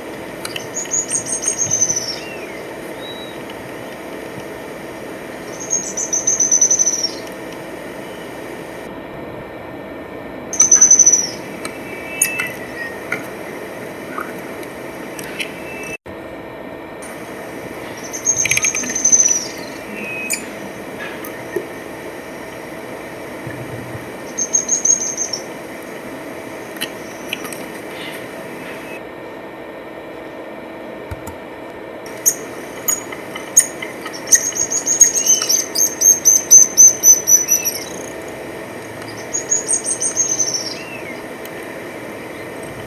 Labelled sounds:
Grey-headed Spinetail (Cranioleuca semicinerea)